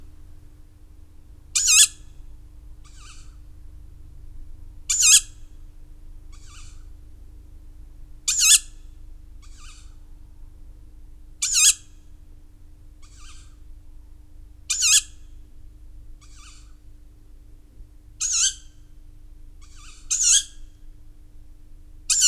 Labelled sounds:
Tawny Owl (Strix aluco)
- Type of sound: call
- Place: Ryedale District (near Helperthorpe), North Yorkshire, England, United Kingdom
- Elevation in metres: 80
- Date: 2012-07-09 23:04